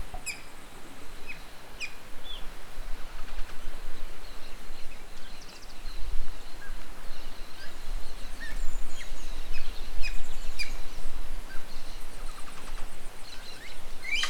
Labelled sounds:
Grey-headed Chachalaca (Ortalis cinereiceps)
- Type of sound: song
- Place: El Valle de Antón, Coclé Province, Panama
- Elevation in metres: 600
- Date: 2018-09-03 06:59